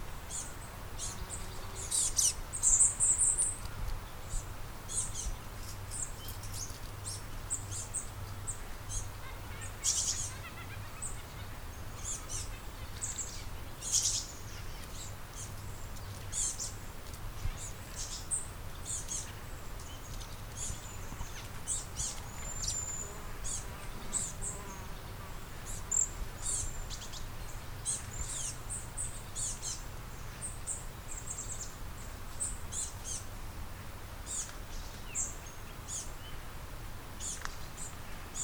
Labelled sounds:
Chestnut-backed Chickadee (Poecile rufescens)
- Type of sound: call